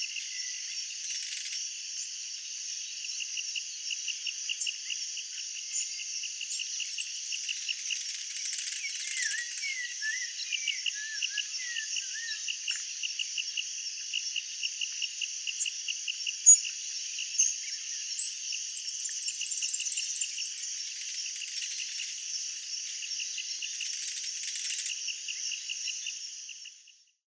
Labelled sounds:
Yellow Bishop (Euplectes capensis)
- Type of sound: song